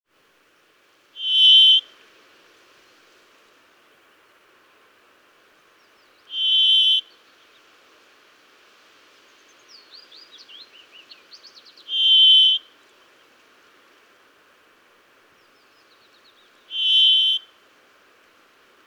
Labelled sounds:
Brambling (Fringilla montifringilla)
- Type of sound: song
- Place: Tavvavuoma, Lappland, Sweden
- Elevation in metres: 547
- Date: 2010-06-22 04:07